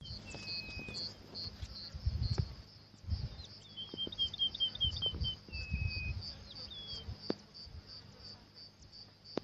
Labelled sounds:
Rosy-throated Longclaw (Macronyx ameliae)
- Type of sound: song
- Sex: male
- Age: adult
- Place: Seronera, Serengeti, Mara Region, Tanzania
- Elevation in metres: 1500
- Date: 2023-01-24 16:43
- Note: Habitat:open grasslands with scattered thorn trees